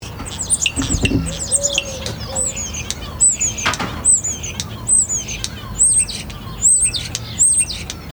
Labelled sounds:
Common Starling (Sturnus vulgaris)
- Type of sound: imitation, song, mimicry/imitation
- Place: Driel, Overbetuwe, Gelderland, Netherlands
- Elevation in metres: 10
- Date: 2020-04-11 06:00